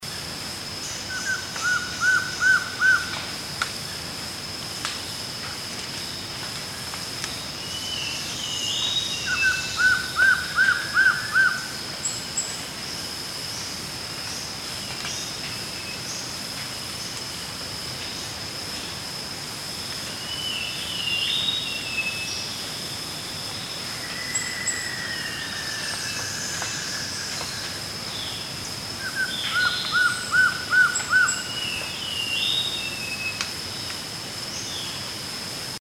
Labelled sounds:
Collared Trogon (Trogon collaris)
- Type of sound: song
- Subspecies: collaris
- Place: Morona-Santiago: w-slope Cord. de Cutucú, Ecuador
- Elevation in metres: 1425
- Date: 2002-08-18 10:00